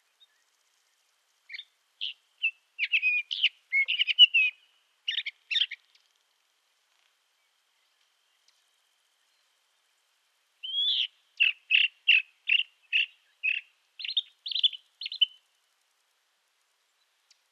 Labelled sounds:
Crissal Thrasher (Toxostoma crissale)
- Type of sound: song